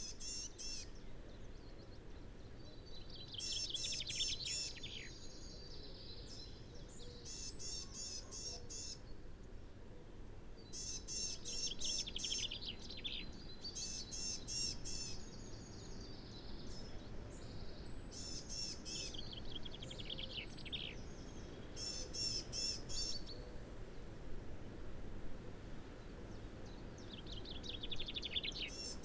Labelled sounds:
Eurasian Blue Tit (Cyanistes caeruleus)
- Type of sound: call